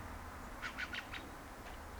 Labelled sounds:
Fieldfare (Turdus pilaris)
- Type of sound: nocturnal flight call
- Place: Minnertsga, Waadhoeke, Friesland, Netherlands
- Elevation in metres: 0
- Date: 2021-10-07 06:30